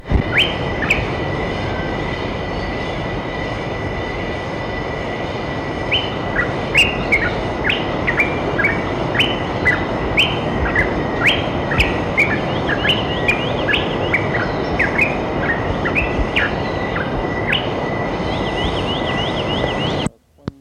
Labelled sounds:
Ashy-fronted Bulbul (Pycnonotus cinereifrons)
- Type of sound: somg
- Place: St. Paul's Subterranean N.P., Philippines
- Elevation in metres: 20
- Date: 1997-02-17
- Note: natural & seen